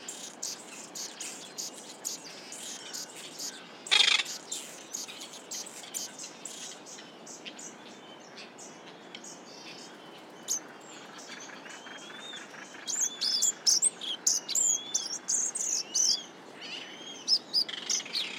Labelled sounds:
Seychelles Sunbird (Cinnyris dussumieri)
- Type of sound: subsong